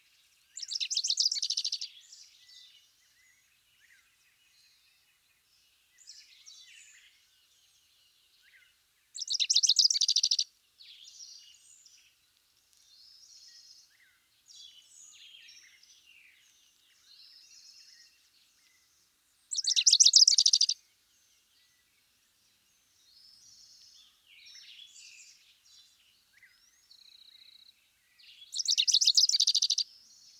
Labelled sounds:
Rufous-crowned Sparrow (Aimophila ruficeps)
- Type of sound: song
- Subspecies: australis
- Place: San Pablo Etla, San Pablo Etla, Oaxaca, Mexico
- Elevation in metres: 1800
- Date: 2022-06-14 08:50